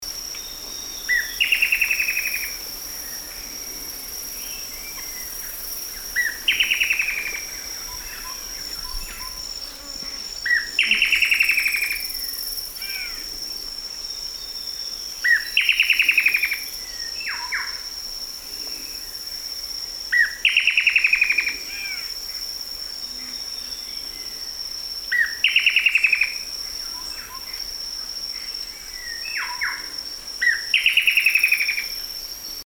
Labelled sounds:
Blackish Antbird (Cercomacroides nigrescens)
- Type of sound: song
- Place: Dekma, Santa Cruz, Bolivia
- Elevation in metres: 220
- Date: 2019-12-15 07:46